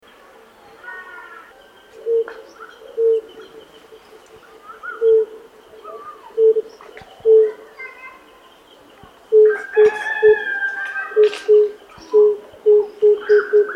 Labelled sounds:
Tambourine Dove (Turtur tympanistria)
- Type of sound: song
- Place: Wondo Genet, Oromia, Ethiopia
- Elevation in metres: 2100
- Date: 2015-12-23